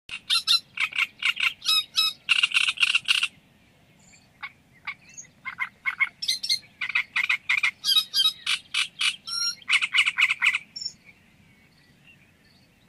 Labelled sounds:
Great Reed Warbler (Acrocephalus arundinaceus)
- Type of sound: song
- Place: Oder-Spree (near Spreenhagen), Brandenburg, Germany
- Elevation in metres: 40
- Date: 2016-06-19 04:15